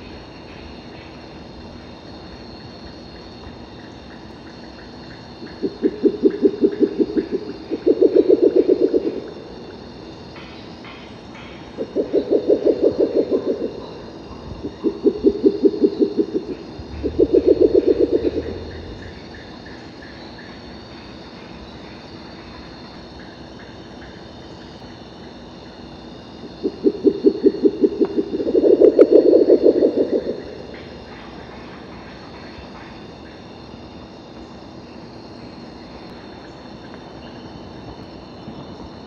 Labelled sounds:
Spectacled Owl (Pulsatrix perspicillata)
- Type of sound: song